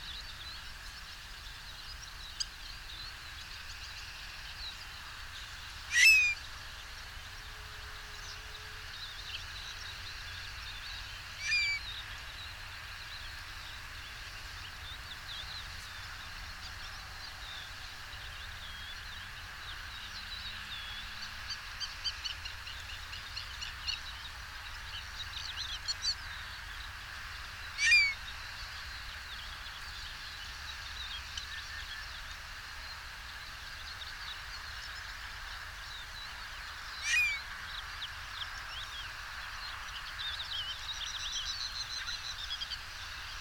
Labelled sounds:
Eurasian Stone-curlew (Burhinus oedicnemus)